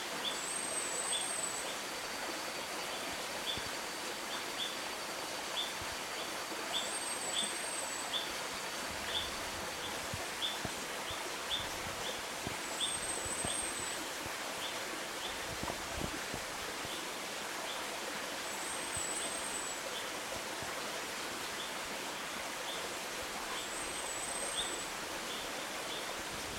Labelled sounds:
Bicol Ground Warbler (Robsonius sorsogonensis)
- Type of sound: song